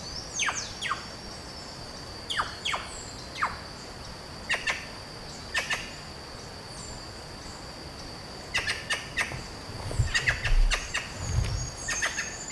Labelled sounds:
Plush-crested Jay (Cyanocorax chrysops)